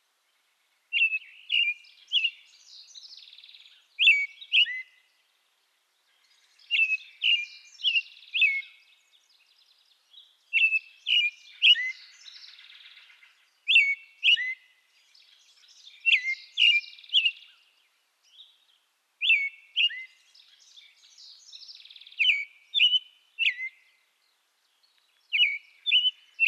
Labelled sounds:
American Robin (Turdus migratorius)
- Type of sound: song